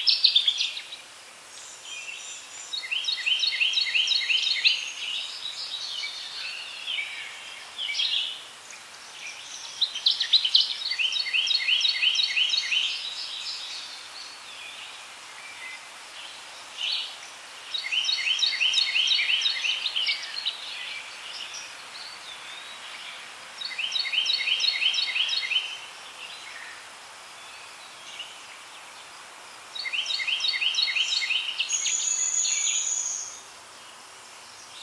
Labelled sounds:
Connecticut Warbler (Oporornis agilis)
- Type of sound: song